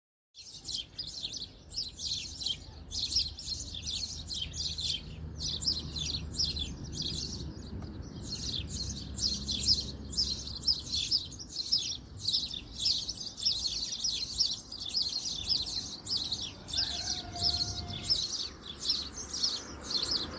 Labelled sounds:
Italian Sparrow (Passer italiae)
- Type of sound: alarm call, song
- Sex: male
- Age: adult
- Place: San Giovanni in Fiore, Provincia di Cosenza, Calabria, Italy
- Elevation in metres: 1000
- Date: 2020-05-29 15:30
- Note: hecce h-